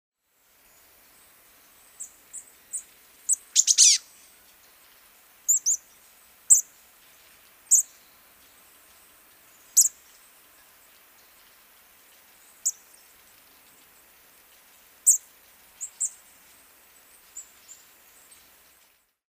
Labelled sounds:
Chestnut-backed Chickadee (Poecile rufescens)
- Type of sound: call, flight call
- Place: Patrick Point State Park, Humboldt County, California, United States
- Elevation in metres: 100
- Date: 2017-01-28 08:59
- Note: one recorded from close range